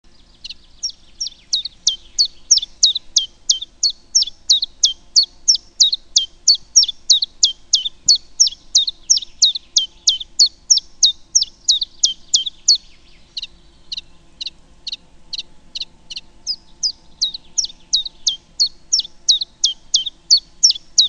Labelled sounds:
Common Chiffchaff (Phylloscopus collybita)
- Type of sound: song
- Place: Vuolenkoski, Iitti, Finland
- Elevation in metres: 100
- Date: 1985-06-24